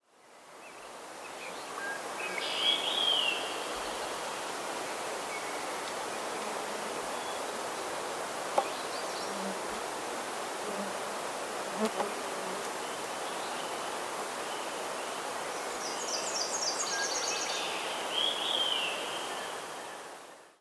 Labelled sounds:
Olive-sided Flycatcher (Contopus cooperi)
- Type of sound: song
- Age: adult
- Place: Little Kennebago Lake, Franklin Co., Maine, United States
- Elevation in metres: 550
- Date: 2017-06-09 15:50
- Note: 'Three Beers' natural vocalization along lake edge and inlet stream